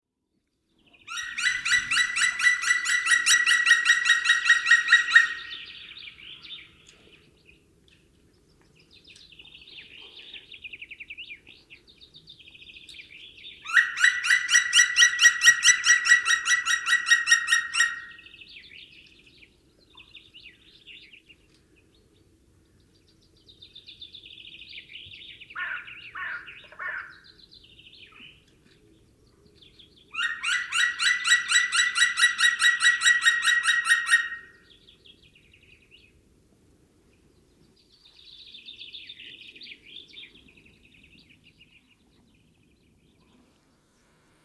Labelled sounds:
Black Woodpecker (Dryocopus martius)
- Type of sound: call, drumming
- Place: Helgøya, Ringsaker, Hedmark, Norway
- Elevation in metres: 280
- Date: 2019-04-12 12:43